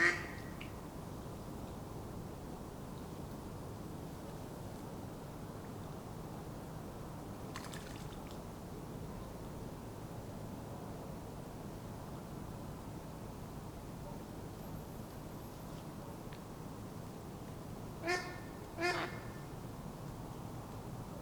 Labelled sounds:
Mallard (Anas platyrhynchos)
- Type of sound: call